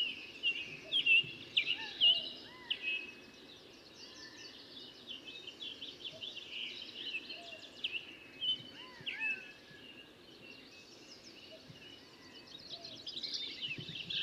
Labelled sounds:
Vermilion Flycatcher (Pyrocephalus obscurus)
- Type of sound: dawn song